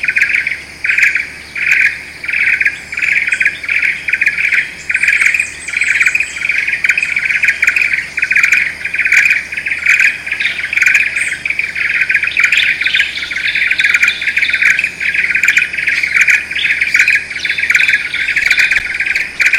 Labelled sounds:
Blue-eared Barbet (Psilopogon duvaucelii)